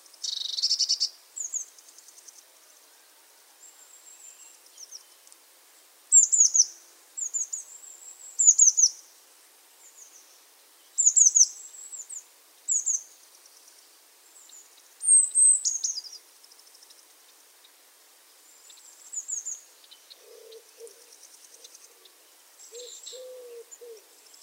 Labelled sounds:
Eurasian Blue Tit (Cyanistes caeruleus)